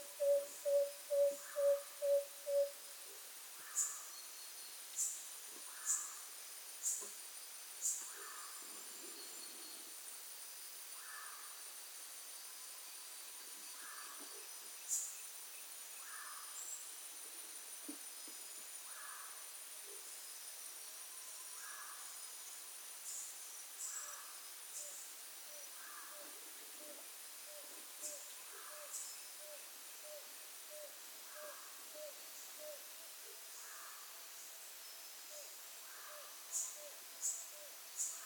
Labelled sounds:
Tawny-bellied Screech Owl (Megascops watsonii)
- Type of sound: song